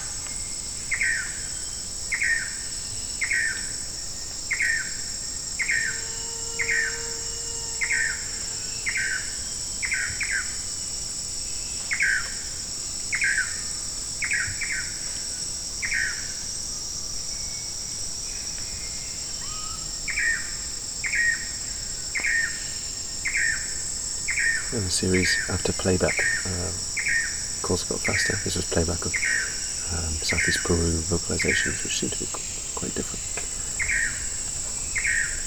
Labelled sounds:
Blue-backed Manakin (Chiroxiphia pareola)
- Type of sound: call